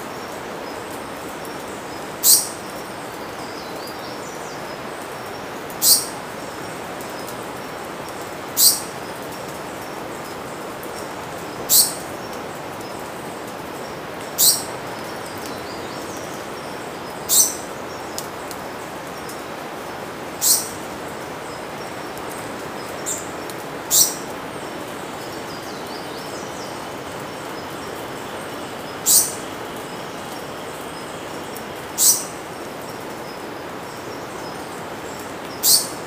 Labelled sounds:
Black-cheeked Gnateater (Conopophaga melanops)
- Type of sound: call